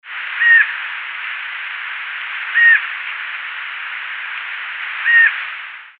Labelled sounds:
Variable Antshrike (Thamnophilus caerulescens)
- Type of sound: song
- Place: Serrania de Guasayan, Santiago del Estero, Argentina